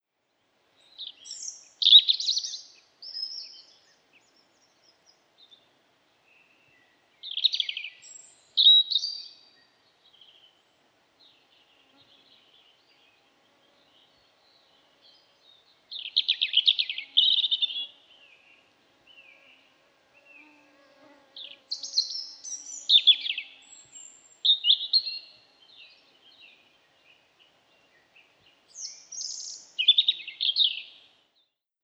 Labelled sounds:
European Robin (Erithacus rubecula)
- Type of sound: song
- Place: Överrödå, Umeå, Västerbottens län, Sweden
- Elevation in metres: 280
- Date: 2021-06-07 08:00